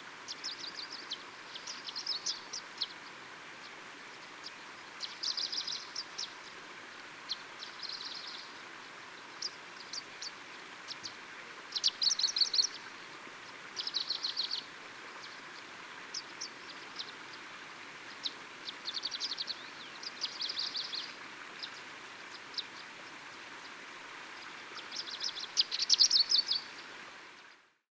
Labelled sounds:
Tickell's Leaf Warbler (Phylloscopus affinis)
- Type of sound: song